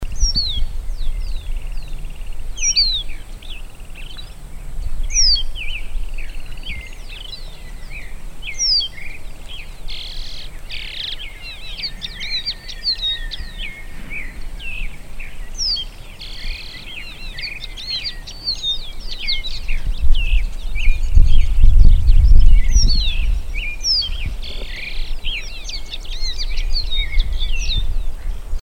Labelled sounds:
Black-bellied Seedeater (Sporophila melanogaster)
- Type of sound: call, song
- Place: Painel, Santa Catarina, Brazil
- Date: 2006-12-08
- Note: after playback, but same as spontaneous song